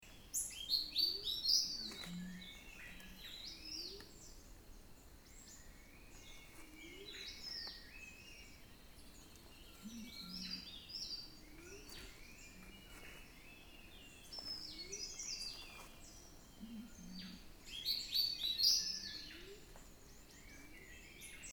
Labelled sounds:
Citrine Canary-flycatcher (Culicicapa helianthea)
- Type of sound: song
- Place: Gunung Ambang, Sulawesi, Indonesia
- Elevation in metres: 1100
- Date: 2011-08-17 08:30